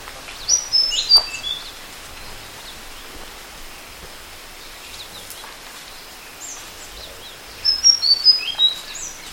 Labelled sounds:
Arafura Fantail (Rhipidura dryas)
- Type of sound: song
- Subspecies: semicollaris
- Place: Pantar Island, near Bagang, Indonesia
- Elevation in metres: 80
- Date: 2014-10-09 10:00